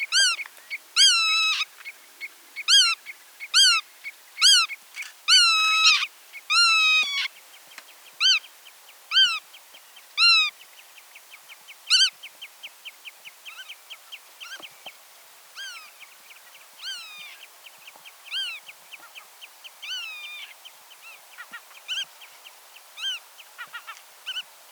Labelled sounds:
Black-tailed Godwit (Limosa limosa)
- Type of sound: alarm call, call, flight call
- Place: Western Region, Iceland
- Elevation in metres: 20
- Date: 2018-07-14 05:00